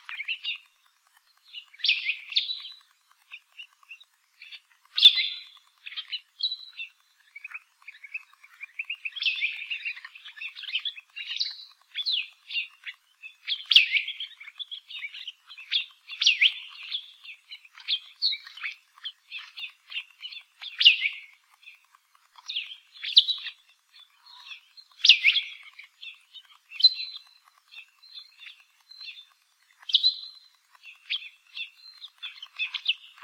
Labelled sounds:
Somali Starling (Onychognathus blythii)
- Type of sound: call
- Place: Wadi Mirkoh, Socotra, Hadhramaut Governorate, Yemen
- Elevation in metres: 30
- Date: 2000-02-23 08:30
- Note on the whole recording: A small flock or group at campsite. Golden-winged Grosbeak also features a lot; some Sparrow chirping later in the recording. Processed in Audacity (noise reduce, high-pass filter, normalise, amplify)